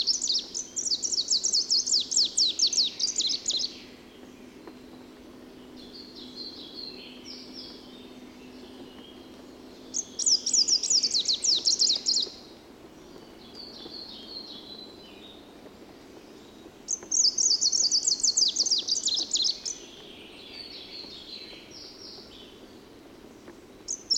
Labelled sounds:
Greenish Warbler (Phylloscopus trochiloides)
- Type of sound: song